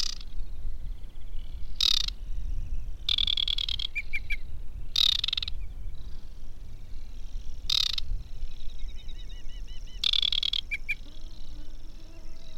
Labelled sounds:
Aquatic Warbler (Acrocephalus paludicola)
- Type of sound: song